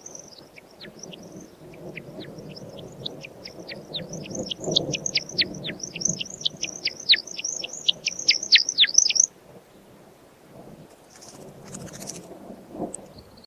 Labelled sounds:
American Woodcock (Scolopax minor)
- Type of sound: song